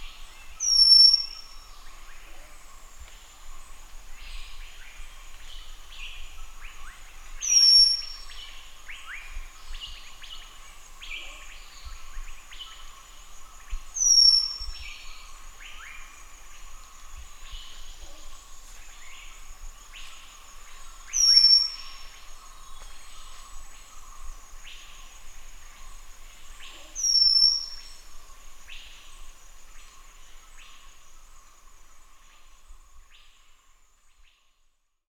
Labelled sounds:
White-crowned Forktail (Enicurus leschenaulti)
- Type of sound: song